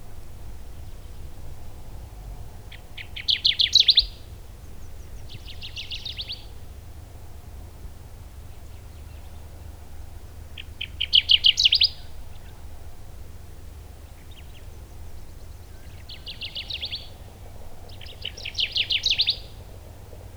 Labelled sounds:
Kirtland's Warbler (Setophaga kirtlandii)
- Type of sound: song